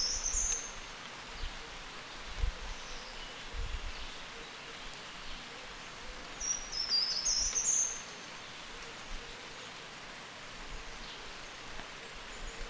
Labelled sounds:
Short-toed Treecreeper (Certhia brachydactyla)
- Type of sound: song